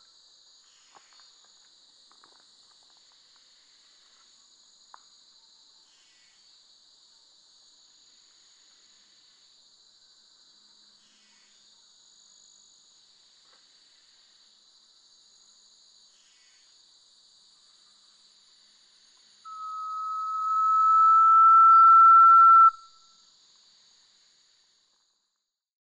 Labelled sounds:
Black-crowned Pitta (Erythropitta ussheri)
- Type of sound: song